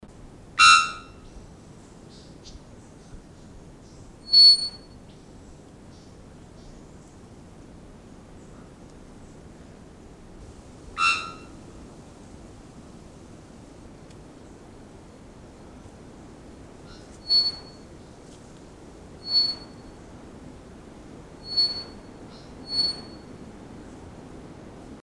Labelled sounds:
Three-wattled Bellbird (Procnias tricarunculatus)
- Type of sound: song
- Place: Monte Verde Cloud Forest Reserve, Costa Rica
- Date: 1988-03-27 09:30
- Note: All my CR recordings 1988 were made with a Sony TCM-3 tape recorder, before crumbling up these were remastered in 2007 digitally